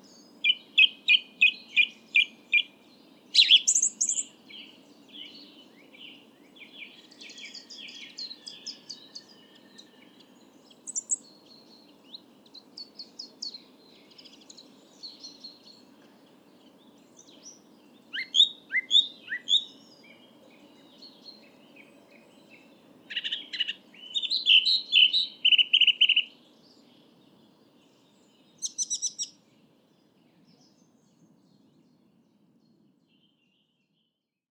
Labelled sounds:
Song Thrush (Turdus philomelos)
- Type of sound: song